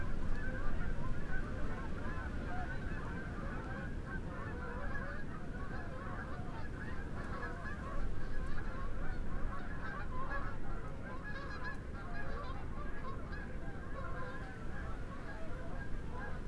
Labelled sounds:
Barnacle Goose (Branta leucopsis)
- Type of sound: call, flight call
- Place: Caerlaverock WWT, Dumfriesshire, Scotland, United Kingdom
- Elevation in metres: 10
- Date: 2022-01-29 17:24